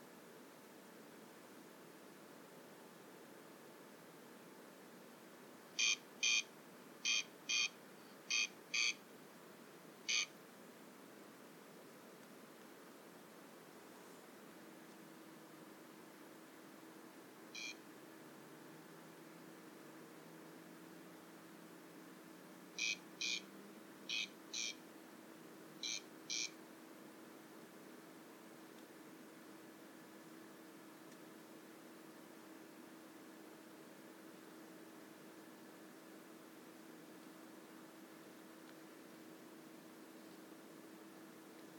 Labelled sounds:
Corn Crake (Crex crex)
- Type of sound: song